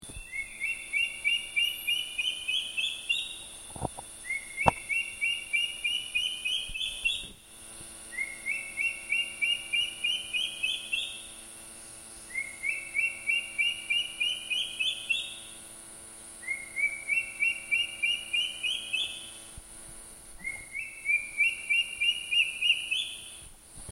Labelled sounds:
Philippine Drongo-Cuckoo (Surniculus velutinus)
- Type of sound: song
- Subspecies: velutinus
- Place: Mindanao; Zamboanga, Pasonanca Watershed Reserve, Cabonegro, Philippines
- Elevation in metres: 650
- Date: 2009-12-10
- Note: Previously published on AVoCet as AV10986. Certainty: 100%. ID determined by: not specifically indicated; recordist normally sees birds recorded and indicates if any question. GPS: estimate from Google Earth